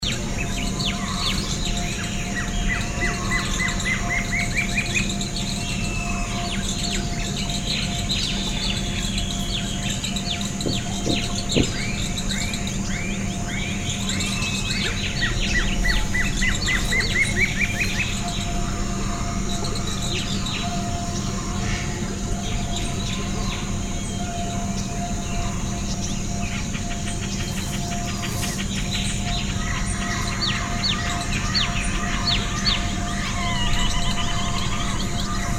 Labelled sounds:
Black-crested Antshrike (Sakesphorus canadensis)
- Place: Arauca, Laguna Rodriguera, Colombia
- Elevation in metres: 100
- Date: 2012-06-06 14:20